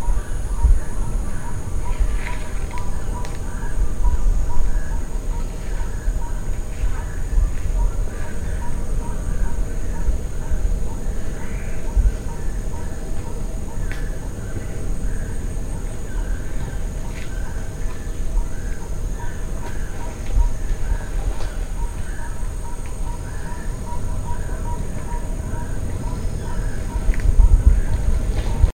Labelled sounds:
Baudo Guan (Penelope ortoni)